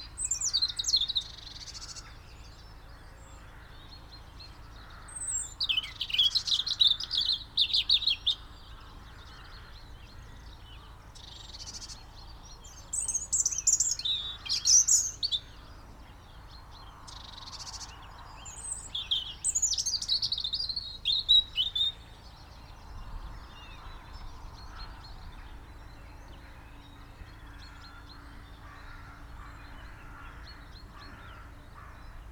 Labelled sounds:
European Robin (Erithacus rubecula)
- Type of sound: song